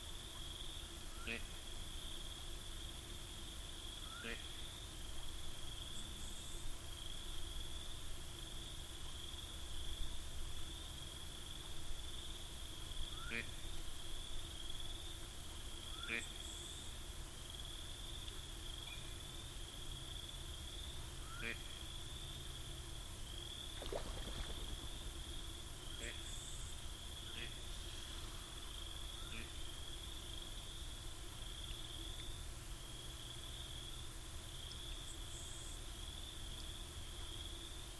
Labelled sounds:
Gadwall (Mareca strepera)
- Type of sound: call